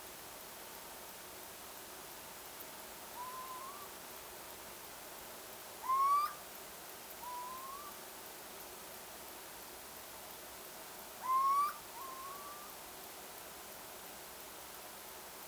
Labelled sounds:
Little Owl (Athene noctua)